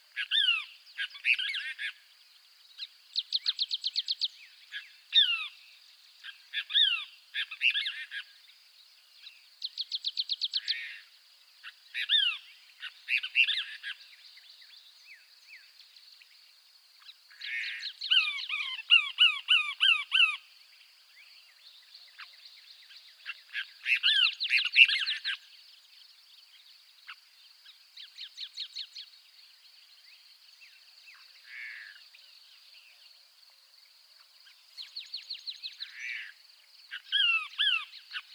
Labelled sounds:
Cassin's Kingbird (Tyrannus vociferans)
- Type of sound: dawn song